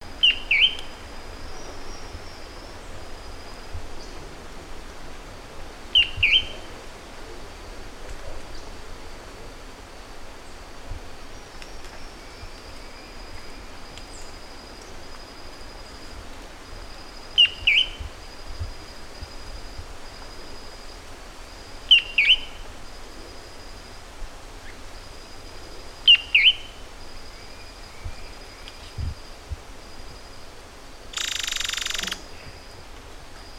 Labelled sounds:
Ferruginous Antbird (Drymophila ferruginea)
- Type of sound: call, song
- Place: Domingos Martins, Espírito Santo, Brazil
- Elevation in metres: 900
- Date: 2017-09-06 07:30